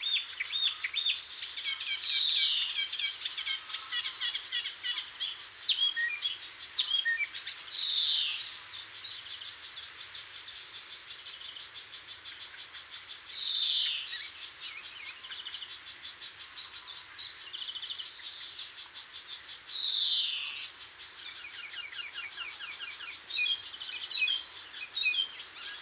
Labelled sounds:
Icterine Warbler (Hippolais icterina)
- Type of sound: song